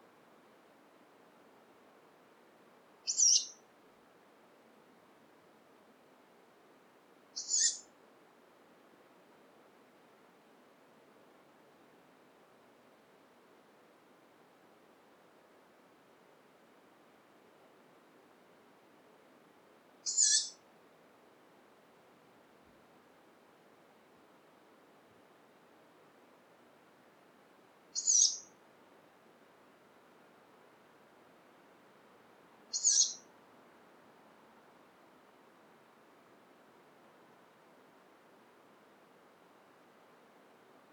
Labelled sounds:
Tawny Owl (Strix aluco)
- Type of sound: begging call